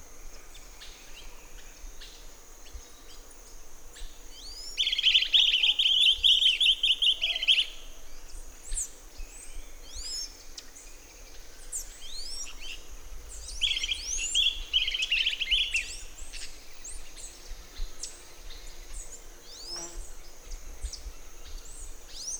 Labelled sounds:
Yellow-throated Flycatcher (Conopias parvus)
- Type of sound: song